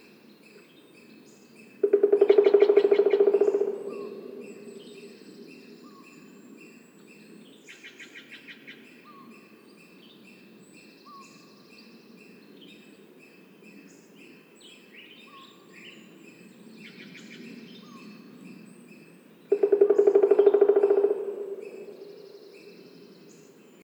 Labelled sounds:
Pileated Woodpecker (Dryocopus pileatus)
- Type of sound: drumming